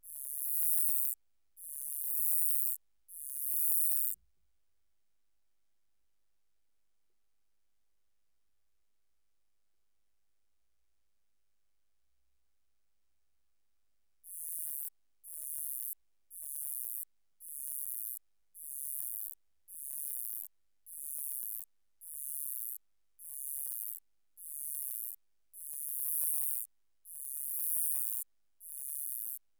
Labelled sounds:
Rough Saddle Bush-cricket (Uromenus rugosicollis)
- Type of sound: calling song